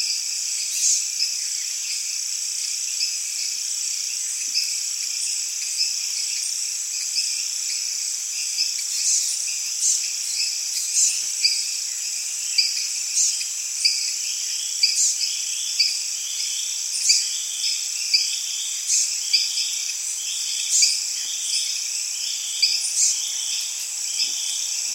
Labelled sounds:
Red-legged Honeycreeper (Cyanerpes cyaneus)
- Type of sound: call